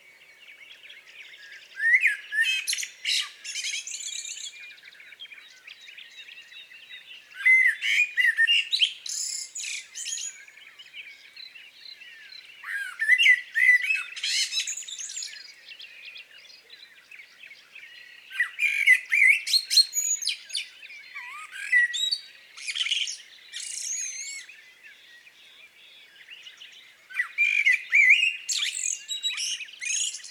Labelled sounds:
Common Blackbird (Turdus merula)
- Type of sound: song